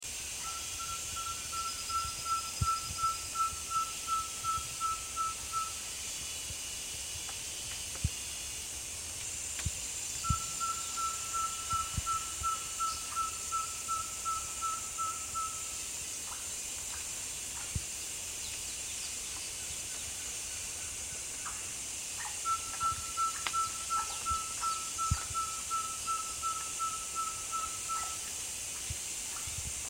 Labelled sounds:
Central American Pygmy Owl (Glaucidium griseiceps)
- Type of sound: call
- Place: Cana, Darien Province, Panama
- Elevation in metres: 550
- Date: 2010-02-19 10:00